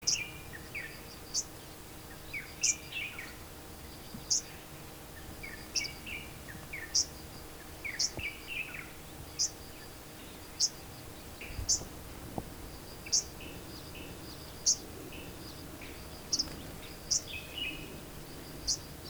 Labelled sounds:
Arctic Warbler (Phylloscopus borealis)
- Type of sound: call
- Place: “ Near Cixi” Hangzhou Bay Wetlands Centre, China
- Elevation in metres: 5
- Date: 2010-10-12 09:00
- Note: In view of recent split of Arctic Warbler into three cryptic species the ID of this bird is not clear. It may be P. examinandus